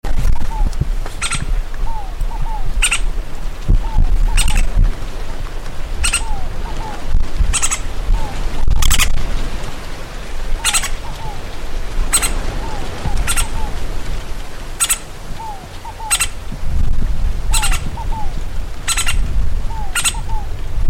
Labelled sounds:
Crimson-crested Woodpecker (Campephilus melanoleucos)
- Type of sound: song
- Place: Nascente do Rio dos Bois, depósitos de lixo urbano de LEopoldo de Bulh~es-Goiás, Brazil
- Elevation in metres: 1
- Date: 2009-07-05 09:45
- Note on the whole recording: Essa espécie não é comum em serrado baixo, vive com maior frequencia em matas altas e ciliar.Estava tamborilando rente ao solo no caule de uma arvore( Dipterix alata)